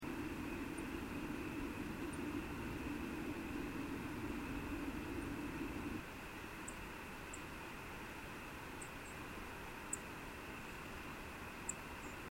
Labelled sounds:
Dark-eyed Junco (Junco hyemalis)
- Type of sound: nocturnal flight call
- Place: United States Caroline New York Nocturnal Flight Call Recording Station, United States
- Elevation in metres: 420
- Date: 2013-04-18 00:00
- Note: These are a series of nocturnal flight calls recorded between midnight and 5 AM